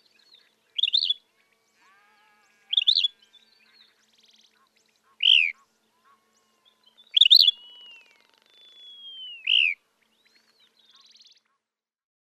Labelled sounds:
Cape Clapper Lark (Mirafra apiata)